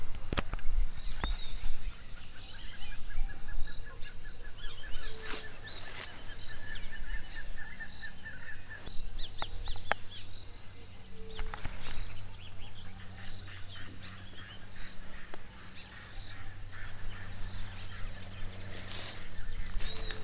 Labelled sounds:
Grey-headed Kite (Leptodon cayanensis)
- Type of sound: song
- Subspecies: cayanensis
- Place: Bosque del Rio Tigre Lodge, Osa Peninsula, Costa Rica
- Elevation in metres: 80
- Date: 2020-03-06 10:00